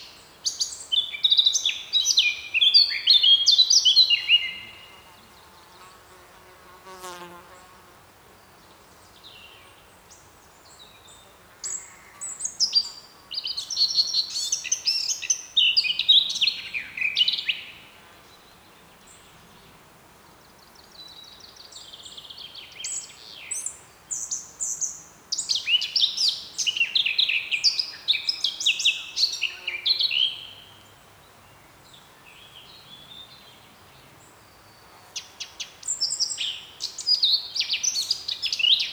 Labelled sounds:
Eurasian Blackcap (Sylvia atricapilla)
- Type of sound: song